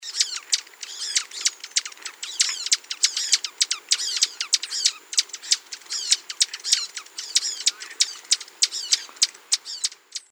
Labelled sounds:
Swallow-tailed Hummingbird (Eupetomena macroura)
- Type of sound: flight call
- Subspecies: simoni
- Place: Pirenopolis. Pirineus State Park, Brazil
- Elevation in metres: 1300
- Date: 1999-07-12 11:10